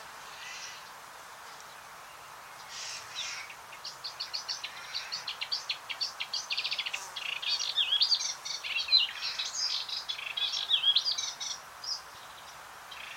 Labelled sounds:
Melodious Warbler (Hippolais polyglotta)
- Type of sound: song